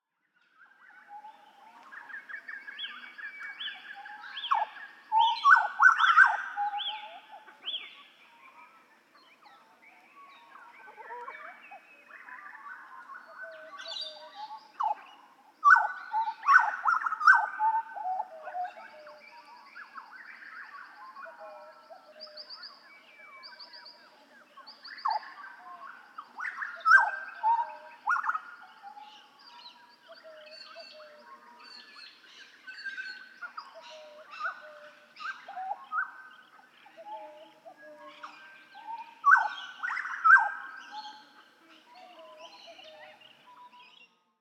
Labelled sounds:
Black-backed Butcherbird (Cracticus mentalis)
- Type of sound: song
- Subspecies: kempi
- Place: Artemis Station, Queensland, Australia
- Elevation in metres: 110
- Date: 2018-08-28 07:00